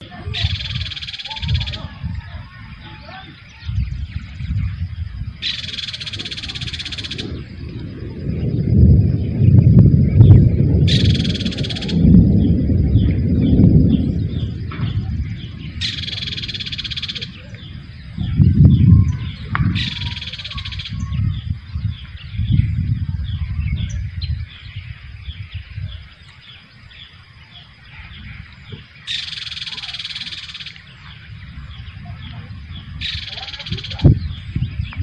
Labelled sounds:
Grey-headed Kingfisher (Halcyon leucocephala)
- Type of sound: call
- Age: adult
- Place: Mandegee farm, oloitoktok, Kenya
- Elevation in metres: 1500
- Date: 2020-12-01 15:03